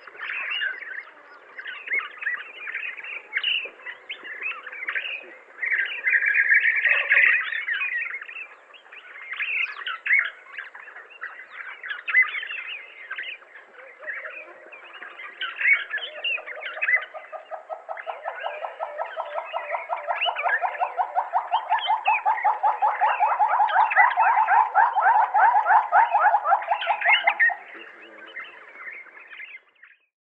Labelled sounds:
Southern Yellow-billed Hornbill (Tockus leucomelas)
- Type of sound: song